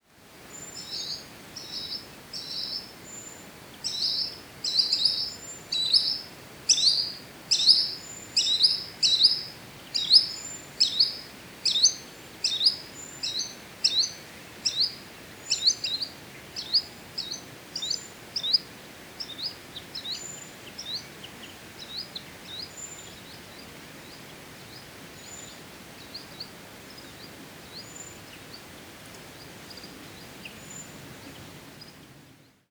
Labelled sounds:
Green Sandpiper (Tringa ochropus)
- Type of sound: flight call
- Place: Santo Estêvão, Tavira, Faro, Portugal
- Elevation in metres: 10
- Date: 2022-10-25 17:53